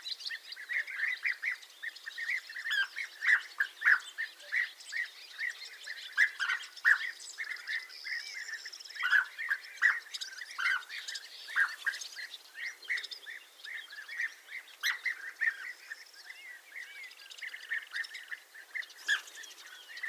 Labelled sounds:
European Bee-eater (Merops apiaster)